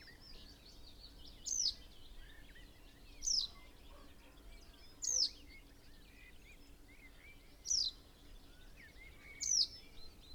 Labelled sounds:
Western Yellow Wagtail (Motacilla flava)